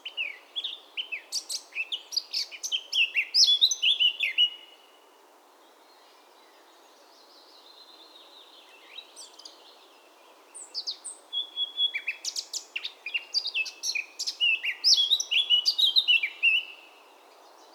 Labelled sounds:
Eurasian Blackcap (Sylvia atricapilla)